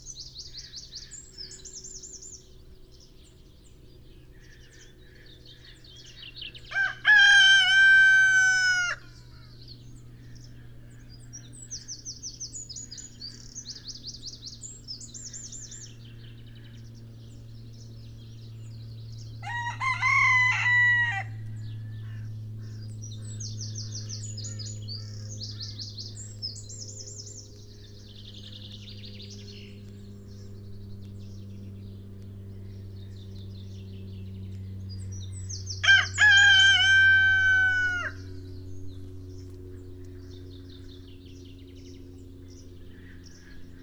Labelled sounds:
Red Junglefowl (Gallus gallus)
- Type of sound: song